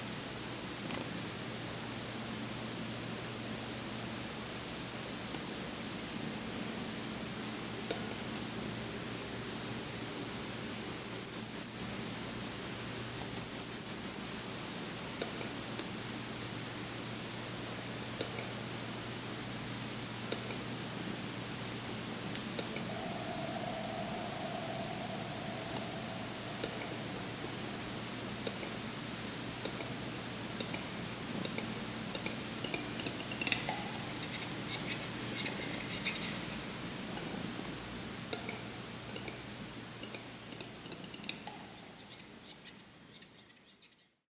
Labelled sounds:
Western Capercaillie (Tetrao urogallus)
- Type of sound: song